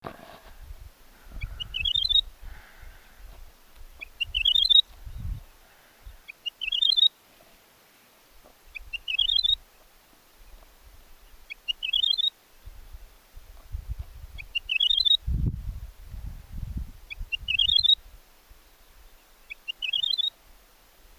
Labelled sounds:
Large-billed Lark (Galerida magnirostris)
- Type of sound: call
- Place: Plateaux of naudesnek pass, Rhodes, Eastern Cape, South Africa
- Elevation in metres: 2600
- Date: 2018-11-02 10:30